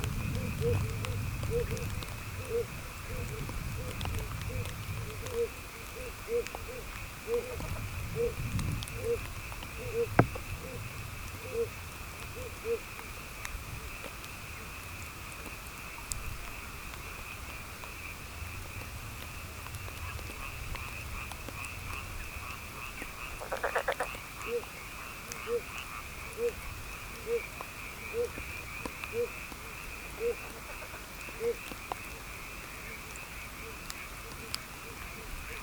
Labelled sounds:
Von Schrenck's Bittern (Ixobrychus eurhythmus)
- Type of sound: song